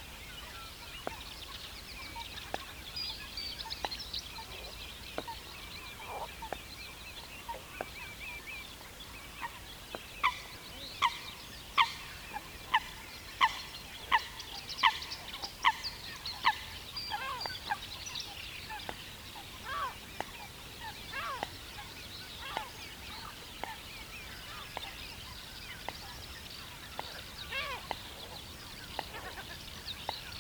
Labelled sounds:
Eurasian Coot (Fulica atra)